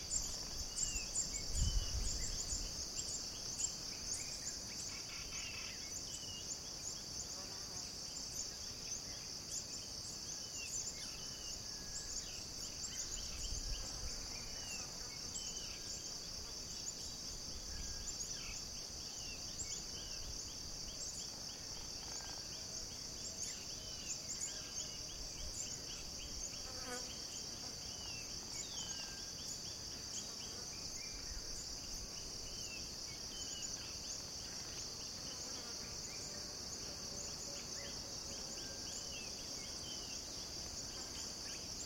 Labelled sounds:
Grey Penduline Tit (Anthoscopus caroli)
- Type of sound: call, song
- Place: Lusaka East Forest Reserve, Zambia
- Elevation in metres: 1300
- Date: 2014-12-24 08:30